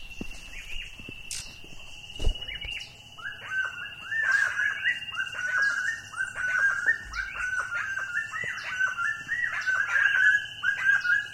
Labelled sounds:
Black-fronted Wood Quail (Odontophorus atrifrons)
- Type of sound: song